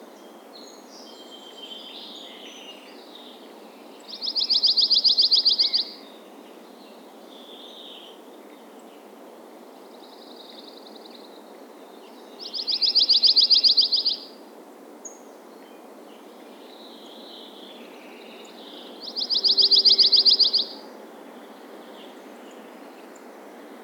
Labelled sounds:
Dark-eyed Junco (Junco hyemalis)
- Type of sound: song